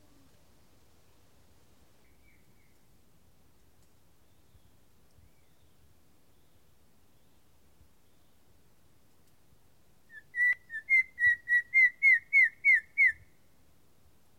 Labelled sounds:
White-browed Antpitta (Hylopezus ochroleucus)
- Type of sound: song